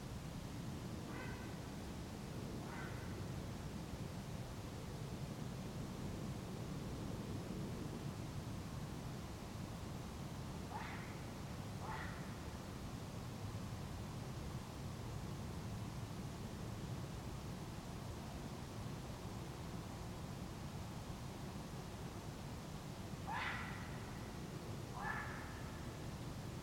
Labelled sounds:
Grey Heron (Ardea cinerea)
- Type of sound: nocturnal flight call
- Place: Raizeux, Yvelines, Île-de-France, France
- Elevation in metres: 130
- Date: 2022-01-17 22:00